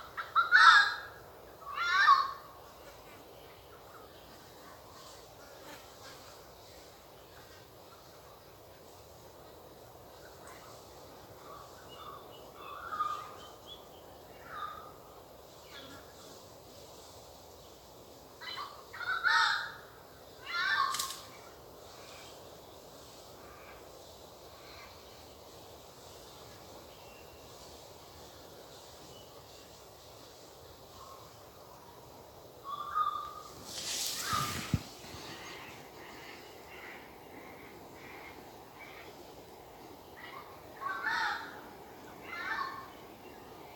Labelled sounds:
Orange-footed Scrubfowl (Megapodius reinwardt)
- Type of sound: duet